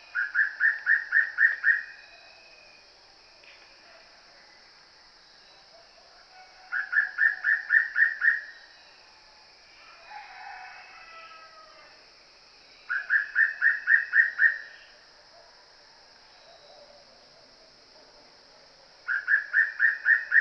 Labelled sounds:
Azure-breasted Pitta (Pitta steerii)
- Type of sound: song